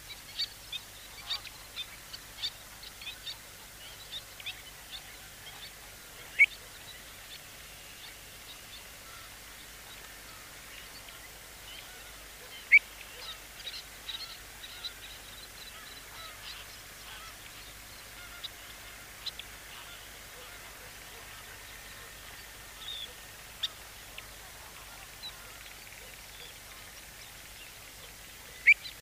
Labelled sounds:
Pied Avocet (Recurvirostra avosetta)